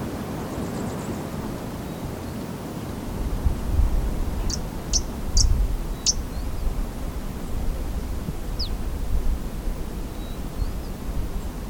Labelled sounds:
Sparkling Violetear (Colibri coruscans)
- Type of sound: song